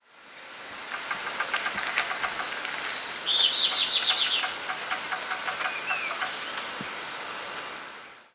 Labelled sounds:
Yellow-crowned Elaenia (Myiopagis flavivertex)
- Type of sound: song
- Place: Route de Guatemala (Kourou), French Guiana
- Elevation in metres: 10
- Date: 2020-02-21 17:30